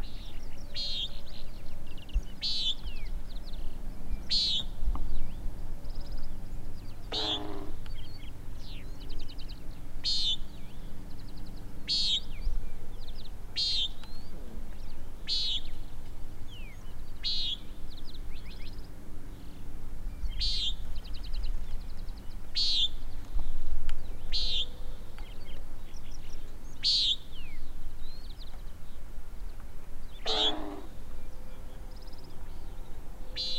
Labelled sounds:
Common Nighthawk (Chordeiles minor)
- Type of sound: song